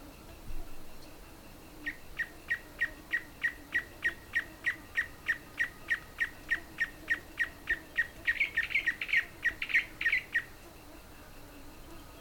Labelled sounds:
Southern White-fringed Antwren (Formicivora grisea)